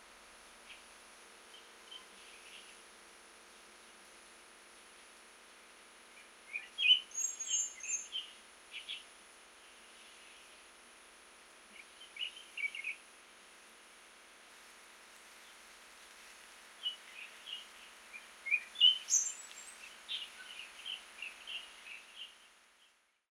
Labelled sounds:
Japanese Thrush (Turdus cardis)
- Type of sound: song